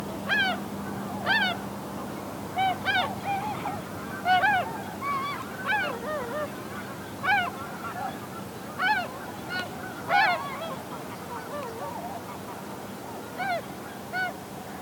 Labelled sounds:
Tundra Swan (Cygnus columbianus)
- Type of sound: call, flight call
- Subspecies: bewickii
- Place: Essen, Antwerpen, Vlaanderen, Belgium
- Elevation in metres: 20
- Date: 2020-12-10 09:00